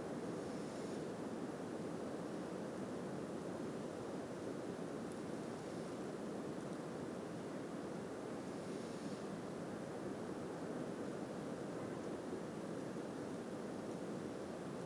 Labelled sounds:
Western Barn Owl (Tyto alba)